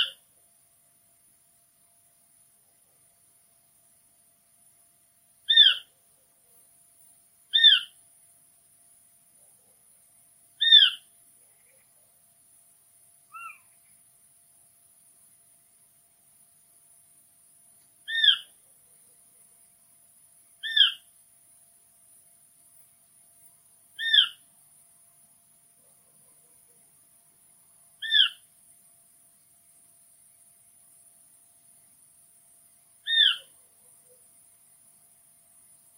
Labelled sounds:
Eurasian Scops Owl (Otus scops)